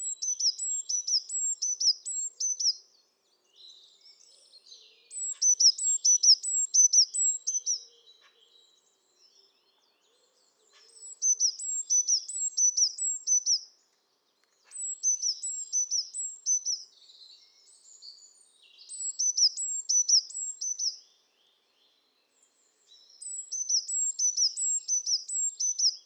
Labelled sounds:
Eurasian Blue Tit (Cyanistes caeruleus)
- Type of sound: song